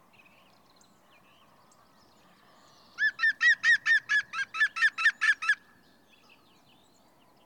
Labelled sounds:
European Green Woodpecker (Picus viridis)
- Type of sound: song
- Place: Askö, Västerås, Sweden
- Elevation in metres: 10
- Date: 2015-04-28 06:19
- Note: A bird on a dry tree in an old cutting area. Cold and sunny weather